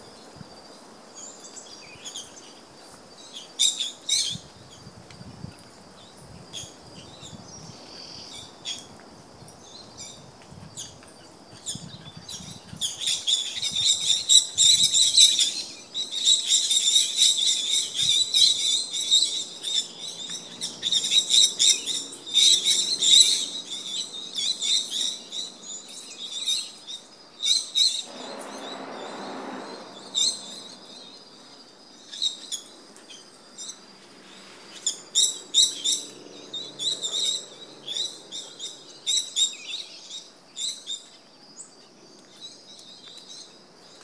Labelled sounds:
Sulphur-winged Parakeet (Pyrrhura hoffmanni)
- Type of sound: call, flight call
- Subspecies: gaudens
- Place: Hornito, Gualaca, Provincia de Chiriquí, Panama
- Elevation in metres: 1200
- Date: 2019-07-14 09:30
- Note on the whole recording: Calls from a flock of c. 40 birds, initially perched and foraging in a fruiting tree, then flying off in a smaller groups over the course of a c. 30-second period